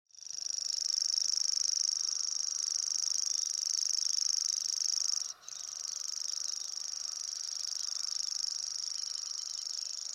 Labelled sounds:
Common Grasshopper Warbler (Locustella naevia)
- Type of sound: song
- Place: Hengstdijk, Hulst, Zeeland, Netherlands
- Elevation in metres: 0
- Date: 2019-05-18 08:00
- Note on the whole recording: Song of a bird perched in the tall grass of a dike